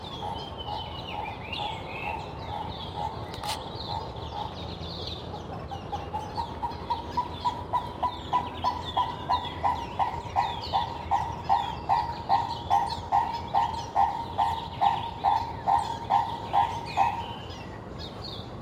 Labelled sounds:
Purple-crested Turaco (Gallirex porphyreolophus)
- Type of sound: call
- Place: Pigeon Valley, South Africa
- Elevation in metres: 100
- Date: 2016-09-15 09:00